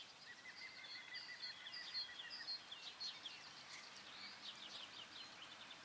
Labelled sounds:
European Green Woodpecker (Picus viridis)
- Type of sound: call
- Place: 01630 Sergy, France
- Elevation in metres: 550
- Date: 2012-03-23 11:00